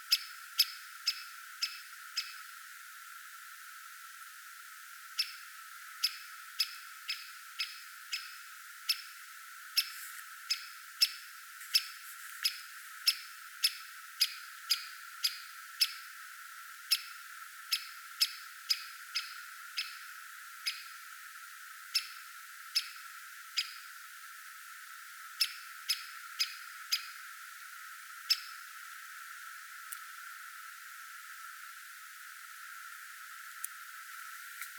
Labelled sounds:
Great Spotted Woodpecker (Dendrocopos major)
- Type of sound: call